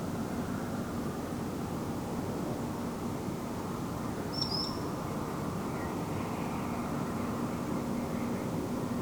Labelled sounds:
Common Sandpiper (Actitis hypoleucos)
- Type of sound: nocturnal flight call
- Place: Moeskroen, Henegouwen, Waals Gewest, Belgium
- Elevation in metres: 30
- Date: 2020-05-09 04:09